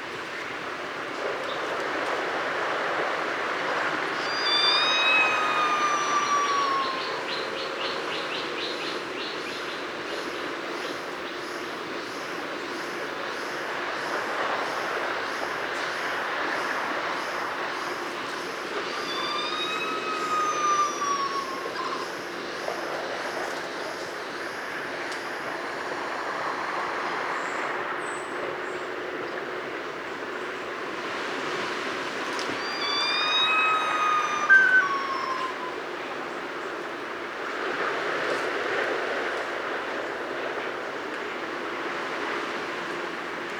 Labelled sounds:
Philippine Megapode (Megapodius cumingii)
- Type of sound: song